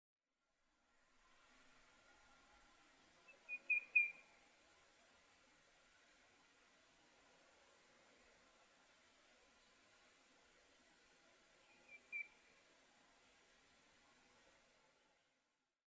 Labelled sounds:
Common Greenshank (Tringa nebularia)
- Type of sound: nocturnal flight call
- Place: Tianlin Community, Shanghai, China
- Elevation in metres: 10
- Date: 2022-05-17 01:00